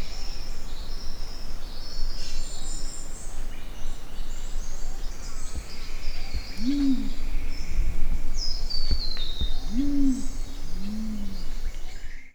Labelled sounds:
White-headed Pigeon (Columba leucomela)
- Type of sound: song